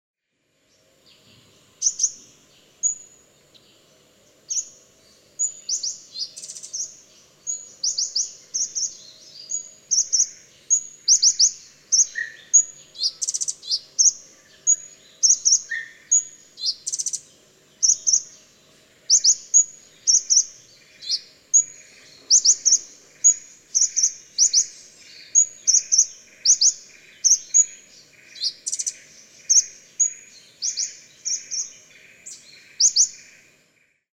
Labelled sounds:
Van Hasselt's Sunbird (Leptocoma brasiliana)
- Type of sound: song
- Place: Rainforest Discovery Center, Sepilok, Sabah, Borneo, Malaysia
- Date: 2017-02-10 09:30